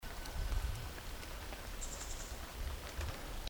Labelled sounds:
Star-throated Antwren (Rhopias gularis)
- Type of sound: call
- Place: Parque Nacional Itatiaia (Hotel Simon), Rio de Janeiro, Brazil
- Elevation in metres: 1080
- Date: 2004-02-23